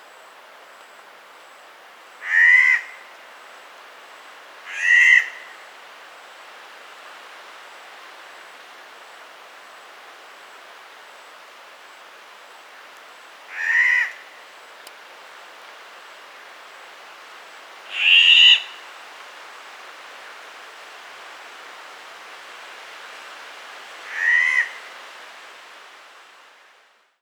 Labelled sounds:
Rufous Treepie (Dendrocitta vagabunda)
- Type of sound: call